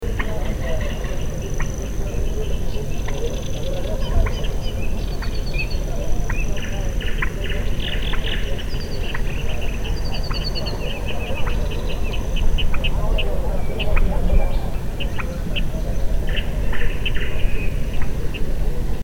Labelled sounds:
Common Moorhen (Gallinula chloropus)
- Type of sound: call
- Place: Hammarskog Herrgård, Uppsala, Uppsala län, Sweden
- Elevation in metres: 0
- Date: 2019-05-25 23:00
- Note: Solved. I noticed this sound after going through my recordings at home. The sound can be heard at for example 0:00.197, 0:01.594, 0:03.056 and 0:04.248. Regularly repeated with a quail-like quality. The bird could have been either in the wet marshland or in the surrounding fields with short vegetation. Recorded at 23:00 on a cloudy evening with light wind and around 13C. On second thought, could also be a frog